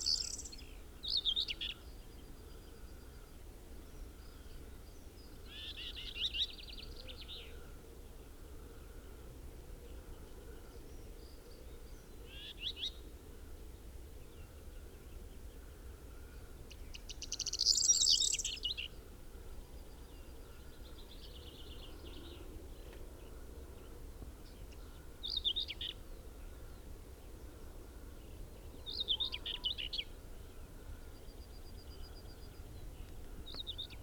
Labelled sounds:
Corn Bunting (Emberiza calandra)
- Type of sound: call